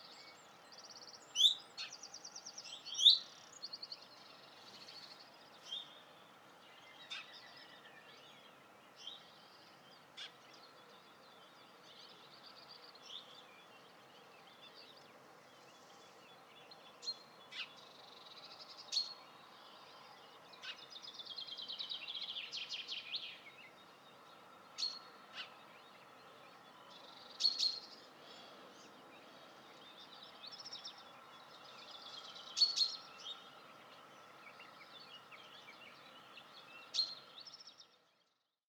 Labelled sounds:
Common Chaffinch (Fringilla coelebs)
- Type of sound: call